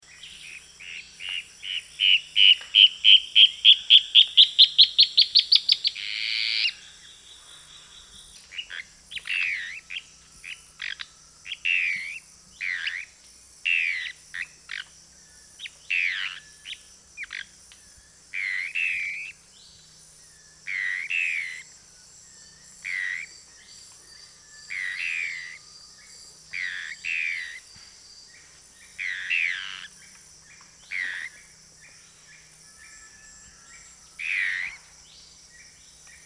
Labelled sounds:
Dusky-throated Antshrike (Thamnomanes ardesiacus)
- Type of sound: call, song
- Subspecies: ardesiacus
- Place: Yasuní Research Station, Parque Nacional Yasuní, Orellana, Ecuador
- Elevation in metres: 250
- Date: 2010-08-21 16:30